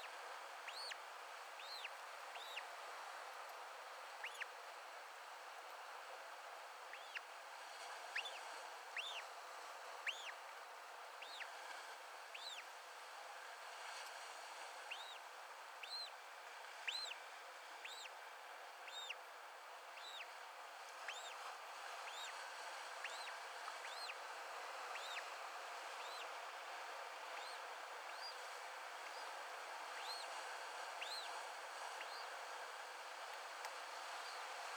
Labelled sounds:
Elliot's Storm Petrel (Oceanites gracilis)